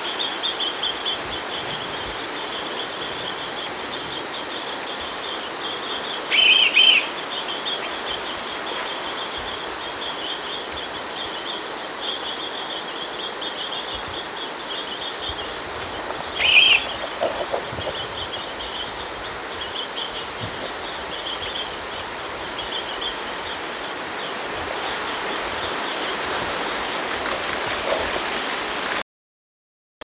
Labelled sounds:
Bar-bellied Cuckooshrike (Coracina striata)
- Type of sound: call